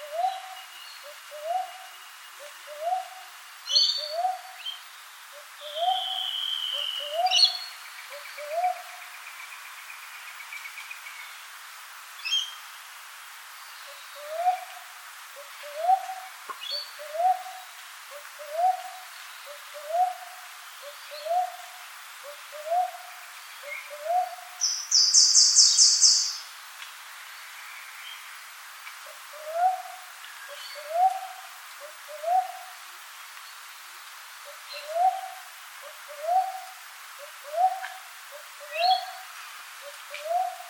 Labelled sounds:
Brown Cuckoo-Dove (Macropygia phasianella)
- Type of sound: song